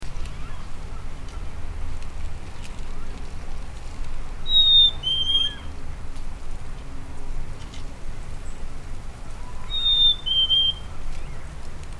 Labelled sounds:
Black-capped Chickadee (Poecile atricapillus)
- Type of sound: song
- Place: North Saskatchewan River east bank, Saskatoon, SK, Canada
- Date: 2013-05-08 12:15
- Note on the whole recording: very good recording Recorded on a Marantz PMD661 recorder using a Sennheiser ME66 microphone